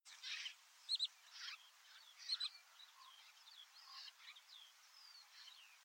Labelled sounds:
Common Snipe (Gallinago gallinago)
- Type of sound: flight call
- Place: Donja Bebrina, Općina Klakar, Brodsko-posavska županija, Croatia
- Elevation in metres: 80
- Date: 2021-04-17 08:30